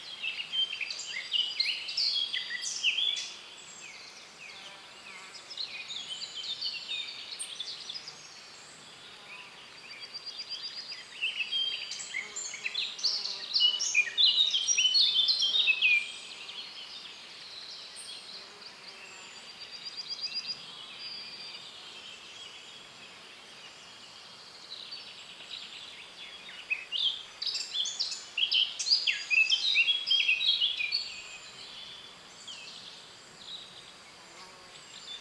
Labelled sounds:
Eurasian Blackcap (Sylvia atricapilla)
- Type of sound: song